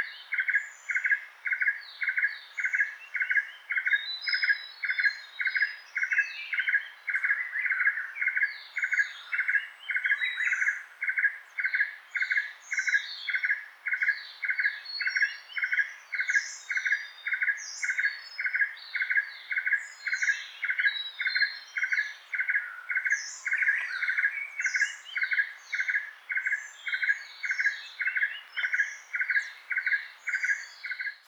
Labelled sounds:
Blue-eared Barbet (Psilopogon duvaucelii)
- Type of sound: song